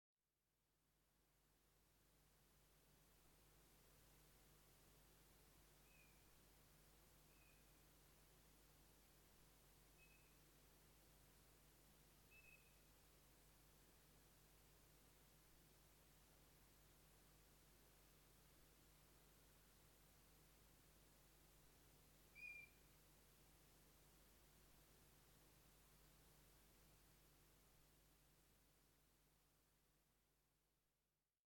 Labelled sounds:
European Golden Plover (Pluvialis apricaria)
- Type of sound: nocturnal flight call
- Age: adult
- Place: Rùm, Highland Council, Scotland, United Kingdom
- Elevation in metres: 10
- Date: 2023-02-28 00:44